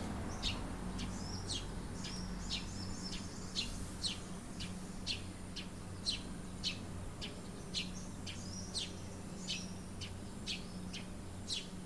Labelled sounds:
Eurasian Tree Sparrow (Passer montanus)